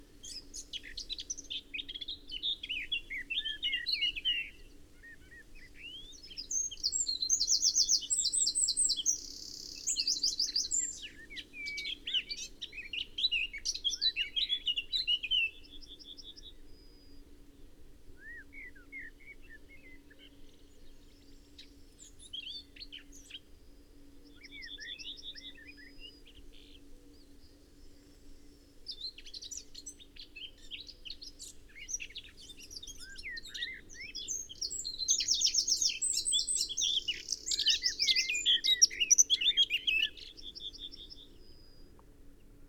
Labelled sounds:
Eurasian Blackcap (Sylvia atricapilla)
- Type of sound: song
- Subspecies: atricapilla
- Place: Ryedale District (near Helperthorpe), North Yorkshire, England, United Kingdom
- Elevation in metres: 80
- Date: 2018-07-10 05:11